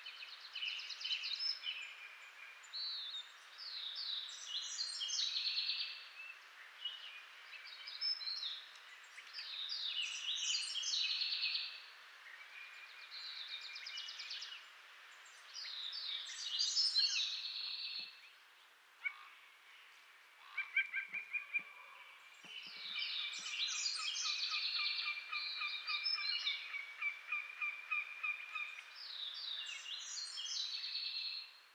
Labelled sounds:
Northern Goshawk (Accipiter gentilis)
- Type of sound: call